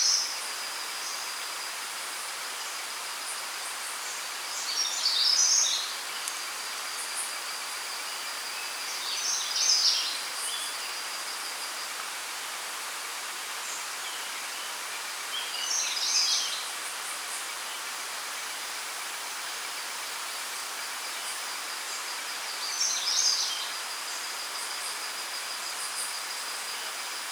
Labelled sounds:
Island Leaf Warbler (Phylloscopus poliocephalus)
- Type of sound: song